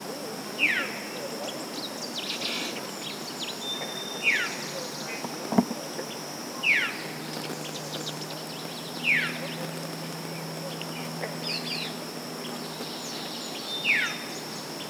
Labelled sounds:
Veery (Catharus fuscescens)
- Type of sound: call, song
- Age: adult
- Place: Desert Pond Road, Mount Vernon, Kennebec County, Maine, United States
- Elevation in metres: 80
- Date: 2020-07-19 20:19
- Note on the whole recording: Calls and song fragments recorded at dusk in a wetland surrounded by mixed northern hardwood/conifer forest. Minor equipment noise (buzzing) is audible due to problems with the K6 power supply. Equipment: Sony PCM-M10 and a Sennheiser ME67. Edits: trimmed and normalized to -3 dB